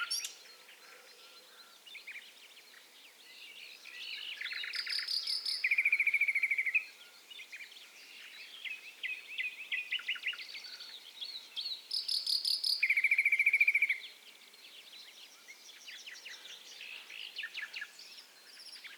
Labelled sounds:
Common Nightingale (Luscinia megarhynchos)
- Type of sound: song